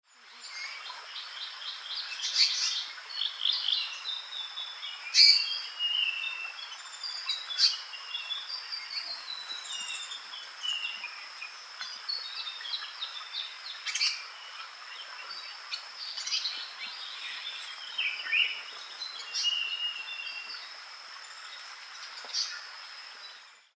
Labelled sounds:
African Paradise Flycatcher (Terpsiphone viridis)
- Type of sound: call
- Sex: male
- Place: Buhoma, Bwindi Impenetrable Forest, Uganda
- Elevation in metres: 1500
- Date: 2015-03-01 10:55